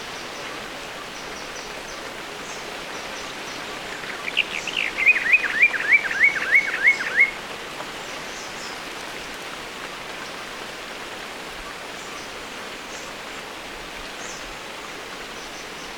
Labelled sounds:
Brown-crowned Tchagra (Tchagra australis)
- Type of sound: song